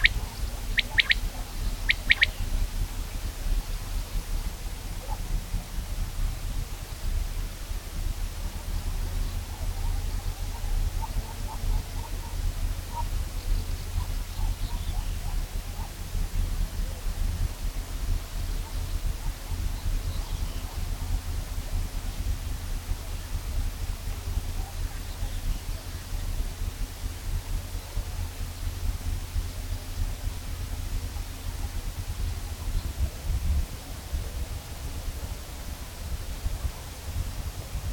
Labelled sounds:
Common Quail (Coturnix coturnix)